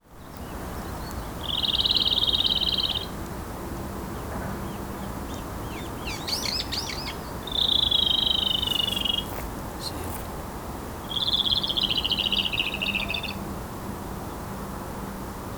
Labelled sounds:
Rufous-tailed Robin (Larvivora sibilans)
- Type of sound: song
- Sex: male
- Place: Wolpyeong-dong area, West Daejeon, South Korea
- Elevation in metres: 50
- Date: 2017-05-03 09:30